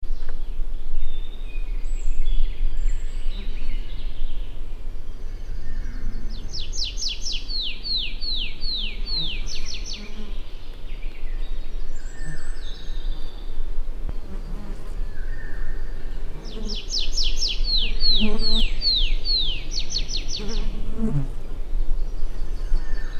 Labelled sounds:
Tree Pipit (Anthus trivialis)
- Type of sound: song
- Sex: male
- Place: Knyszyn Forest (near Załuki), Podlaskie Voivodeship, Poland
- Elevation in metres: 140
- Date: 2013-06-22 13:30
- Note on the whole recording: Temperate coniferous fores